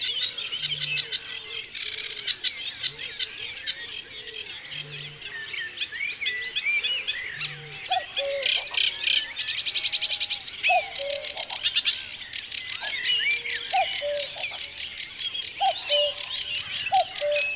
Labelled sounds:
Sedge Warbler (Acrocephalus schoenobaenus)